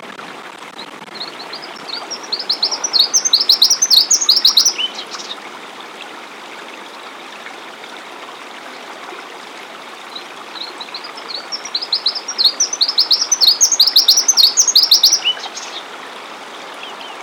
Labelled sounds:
Victorin's Warbler (Cryptillas victorini)
- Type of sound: song